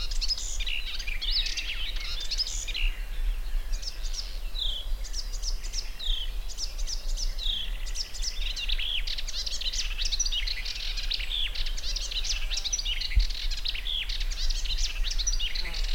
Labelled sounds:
Melodious Warbler (Hippolais polyglotta)
- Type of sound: song